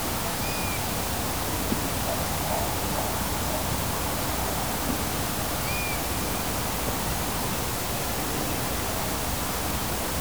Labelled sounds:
European Golden Plover (Pluvialis apricaria)
- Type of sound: call